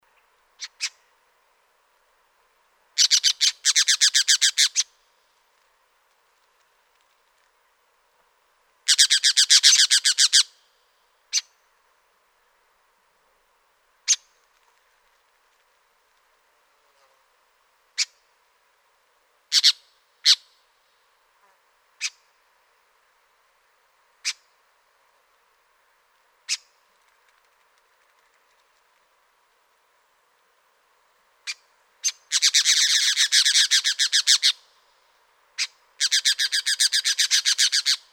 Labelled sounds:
Orange-chinned Parakeet (Brotogeris jugularis)
- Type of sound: call
- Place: Bagaces, Guanacaste, Costa Rica
- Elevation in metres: 20
- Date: 2013-05-25 15:00